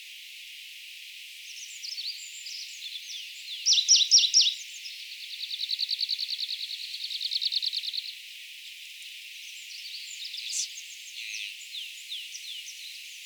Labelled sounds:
Dusky Warbler (Phylloscopus fuscatus)
- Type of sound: song